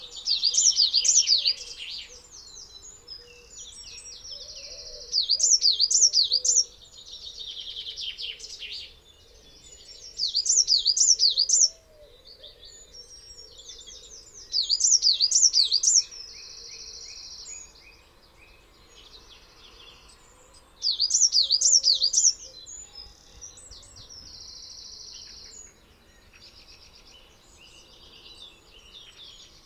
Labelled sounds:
Coal Tit (Periparus ater)
- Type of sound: call, song
- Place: Ryedale District (near Helperthorpe), North Yorkshire, England, United Kingdom
- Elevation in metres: 80
- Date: 2018-04-16 05:52
- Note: Coal tit call ... not filtered ... binaural dummy head ... background noise ... recorded close to a possible nest site